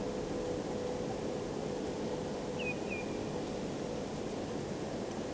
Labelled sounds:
Common Greenshank (Tringa nebularia)
- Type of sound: nocturnal flight call
- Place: Moeskroen, Henegouwen, Waals Gewest, Belgium
- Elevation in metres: 30
- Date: 2020-05-01 03:41